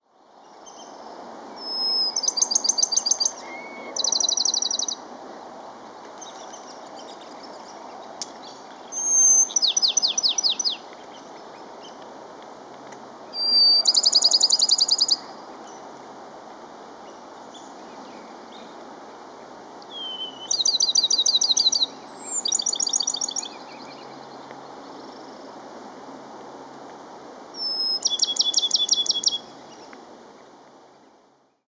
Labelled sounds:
Bachman's Sparrow (Peucaea aestivalis)
- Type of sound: song
- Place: Bethel Bike Trails, De Soto National Forest, Jackson County, Mississippi, United States
- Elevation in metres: 30
- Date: 2019-03-18 07:40